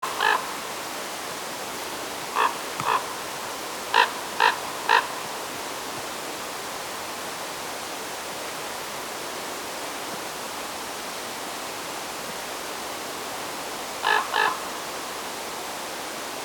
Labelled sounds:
Northern Raven (Corvus corax)
- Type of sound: flight call
- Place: Gmina Turawa (near Zawada), województwo opolskie, Poland
- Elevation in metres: 160
- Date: 2022-01-23 12:30